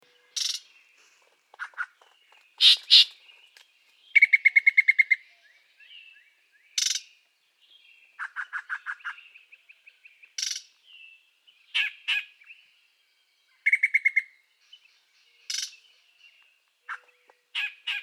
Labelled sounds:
Yellow-breasted Chat (Icteria virens)
- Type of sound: dawn song
- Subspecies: auricollis
- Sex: male
- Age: adult
- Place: Leslie Canyon National Wildlife Refuge, Cochise County, Arizona, United States
- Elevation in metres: 1400
- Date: 2022-06-11 04:36
- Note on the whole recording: dawn song from 3-4 m mesquites, then into rather open riparian; when it moved, it used audible wingbeats (after 0:43, 1:28) while continuing to sing in flight, but not like classic flight song rising into the air with butterfly flight; several others singing nearby; intervals shortened at 0:51 and 1:34 to remove partial annotations; I usually remove the terminal annotation for XC, but didn't this time; first of four recorded here on this morning